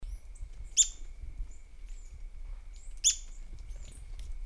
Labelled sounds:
Montane Foliage-gleaner (Anabacerthia striaticollis)
- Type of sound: call
- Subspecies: anxia
- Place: Cebolletas, Sierra Nevada de Santa Marta, Ciénaga, Magdalena, Colombia
- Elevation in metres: 2621
- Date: 2015-12-14 12:30